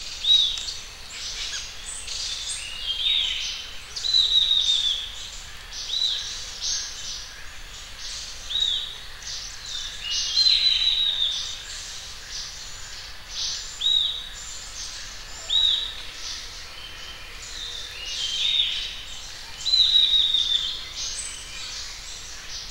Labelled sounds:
Yellow-bellied Tyrannulet (Ornithion semiflavum)
- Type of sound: call, song
- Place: La Jungla, Los Tuxtlas, Vera Cruz, Mexico
- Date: 2003-04-06 07:30
- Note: ID certainty 100%. (Archiv. tape 161 side A track 38 seq. A)